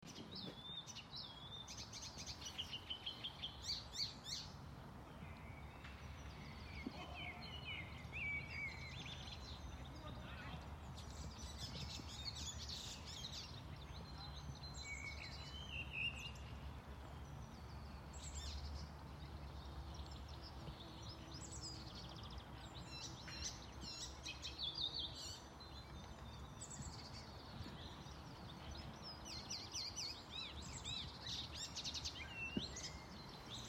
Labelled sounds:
Icterine Warbler (Hippolais icterina)
- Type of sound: song
- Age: adult
- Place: Uppsala, Uppsala, Uppsala län, Sweden
- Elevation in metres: 10
- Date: 2021-05-15 16:31
- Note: Deciduous trees by a river